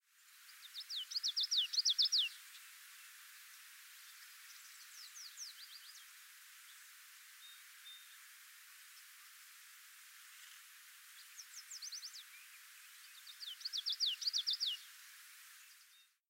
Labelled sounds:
Common Yellowthroat (Geothlypis trichas)
- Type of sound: song
- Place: Midway Beach, Pacific County, Washington, United States
- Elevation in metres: 0
- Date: 2017-07-01 11:00
- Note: So, all the Yellowthroats at Midway seem to have developed their own song style that is really fun to listen to and different from what we normally hear elsewhere in the region. There were so many Yellowthroats singing (at least a dozen actively so, who knows how many more were just listening), that they seem to have each altered their typical "witchety" song to better compete with the crowd. This one was somewhere kind of close by, but still not close enough to see, and he had a fun-to-mimic song that I have assigned the words "wippety-chew" to. He has a four-note/three-rep song, instead of the usual three-note/three-rep song. Amplified, high-pass filter to get rid of heavy noise. Weather: cool (~50 or 60 degrees F), calm, overcast. Singing in beach marshland, but higher up towards the "proper" trees and houses, in thick deciduous trees less than 2-3 meters tall. Male is only assumed, as bird was not seen